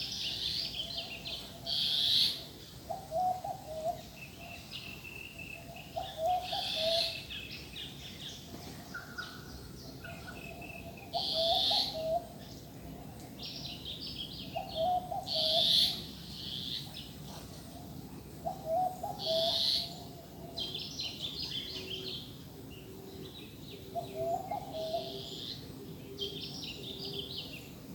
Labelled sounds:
Shining Flycatcher (Myiagra alecto)
- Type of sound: call